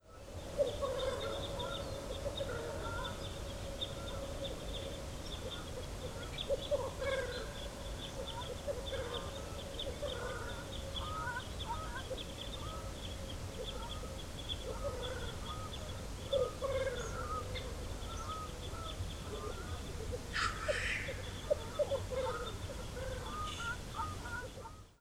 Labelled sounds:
Parrot Crossbill (Loxia pytyopsittacus)
- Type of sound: flight call
- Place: Kåddis, Umeå, Västerbottens län, Sweden
- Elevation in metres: 60
- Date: 2022-08-09 06:00